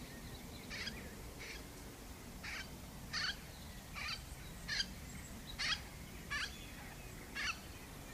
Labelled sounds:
Common Snipe (Gallinago gallinago)
- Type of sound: flight call
- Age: adult
- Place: Pléhédel, Côtes-d'Armor, Bretagne, France
- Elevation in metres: 90
- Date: 2023-03-12 07:00